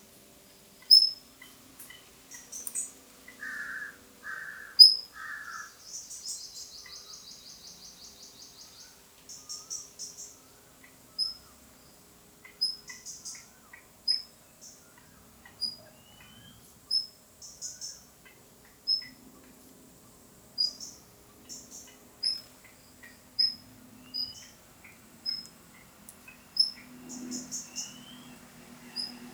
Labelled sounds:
Sakhalin Leaf Warbler (Phylloscopus borealoides)
- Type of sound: call
- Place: Ko Kret (near Tambon Ko Kret), Amphoe Pak Kret, Chang Wat Nonthaburi, Thailand
- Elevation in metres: 0
- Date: 2023-11-28 10:53